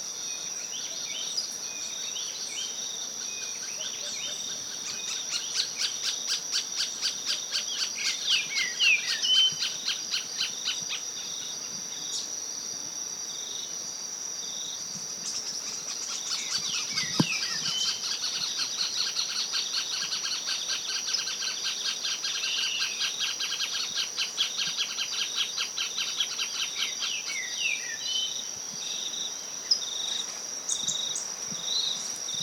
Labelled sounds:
Rufous-fronted Thornbird (Phacellodomus rufifrons)